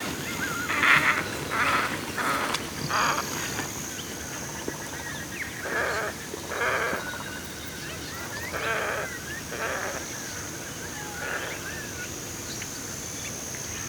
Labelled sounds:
Glossy Ibis (Plegadis falcinellus)
- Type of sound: flight call
- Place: Mareeba Wetland Reserve, Queensland, Australia
- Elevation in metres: 400
- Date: 2009-09-07 07:30